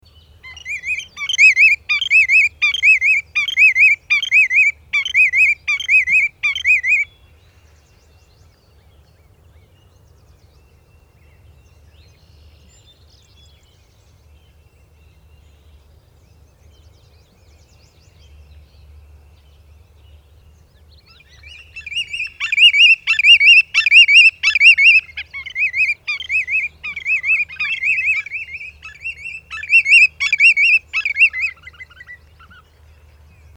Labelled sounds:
Willet (Tringa semipalmata)
- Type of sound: call
- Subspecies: semipalmata
- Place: Barn Island Wildlife Management Area, New London Co., Connecticut, United States
- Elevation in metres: 0
- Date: 2010-05-08 10:00